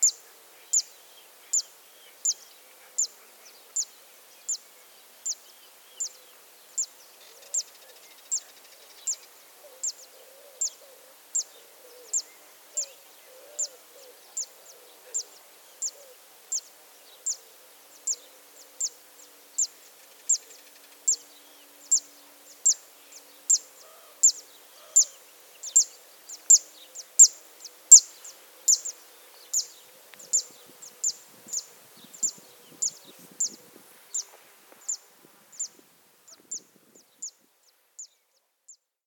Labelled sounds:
Zitting Cisticola (Cisticola juncidis)
- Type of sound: song